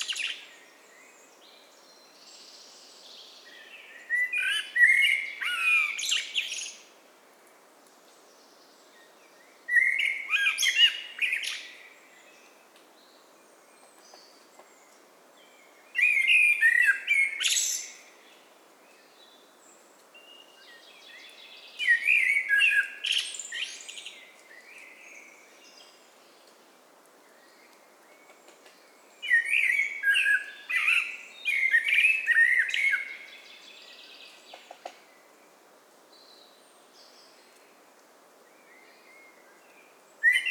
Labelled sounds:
Common Blackbird (Turdus merula)
- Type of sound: song